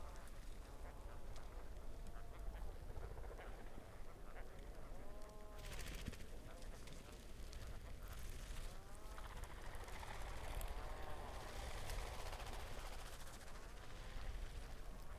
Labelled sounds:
Atlantic Puffin (Fratercula arctica)
- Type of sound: call
- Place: Marloes and St. Brides, Pembrokeshire, Wales, United Kingdom
- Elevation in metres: 20
- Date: 2016-05-16 21:12
- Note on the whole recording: Puffin calls and wing beats ... not filtered ... parabolic ... birds circling the colony